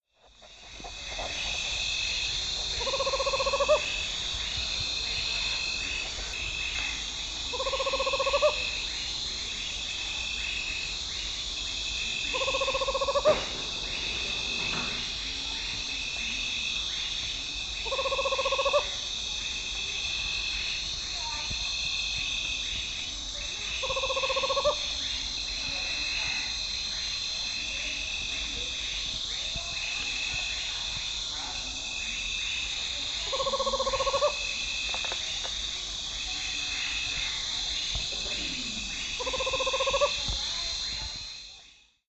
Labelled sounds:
Tropical Screech Owl (Megascops choliba)
- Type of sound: song
- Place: AM-354, Km 18, Careiro, Amazonas, Brazil
- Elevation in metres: 40
- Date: 2019-03-25 19:00
- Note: Near the human settlement